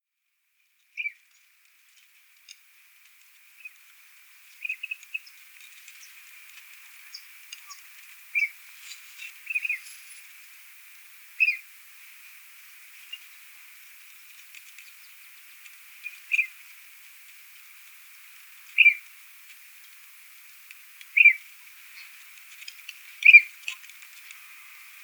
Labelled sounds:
Blue-cheeked Bee-eater (Merops persicus)
- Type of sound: call
- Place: Caio, Cacheu, Guinea-Bissau
- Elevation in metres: 0
- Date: 2020-01-17 15:21